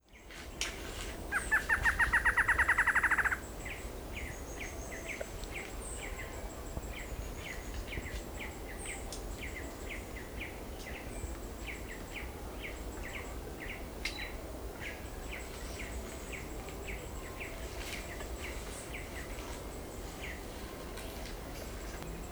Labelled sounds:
Planalto Slaty Antshrike (Thamnophilus pelzelni)
- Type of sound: song
- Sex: male
- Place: Parque Estadual de Cocó, Fortaleza, Ceará, Brazil
- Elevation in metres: 0
- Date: 2019-04-05 10:36